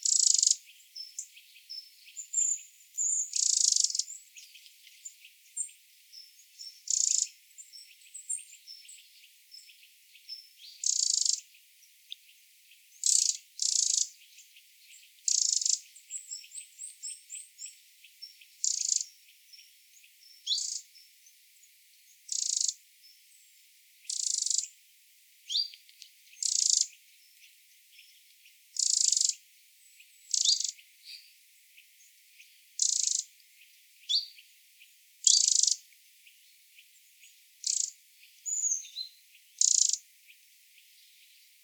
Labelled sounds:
Eurasian Wren (Troglodytes troglodytes)
- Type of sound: alarm call